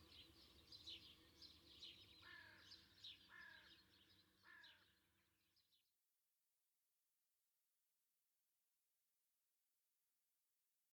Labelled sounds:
Ortolan Bunting (Emberiza hortulana)
- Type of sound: song